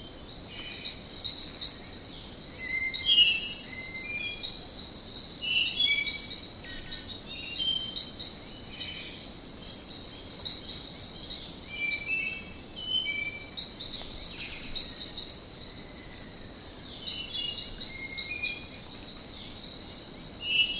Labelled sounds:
Speckled Nightingale-Thrush (Catharus maculatus)